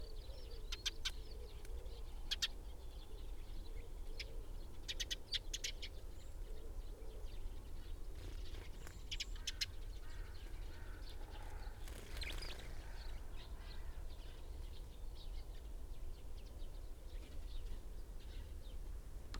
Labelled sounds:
Eurasian Tree Sparrow (Passer montanus)
- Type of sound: call
- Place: Ryedale District (near West Lutton), North Yorkshire, England, United Kingdom
- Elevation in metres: 90
- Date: 2014-02-10 07:13